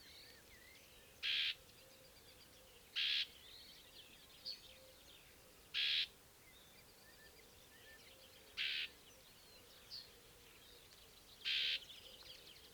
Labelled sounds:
Common Whitethroat (Curruca communis)
- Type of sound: call
- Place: Ryedale District (near Helperthorpe), North Yorkshire, England, United Kingdom
- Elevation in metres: 80
- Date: 2012-06-12 05:22